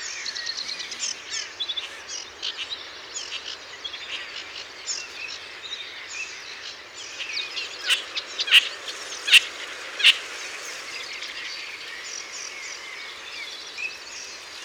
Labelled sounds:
Eurasian Teal (Anas crecca)
- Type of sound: flight call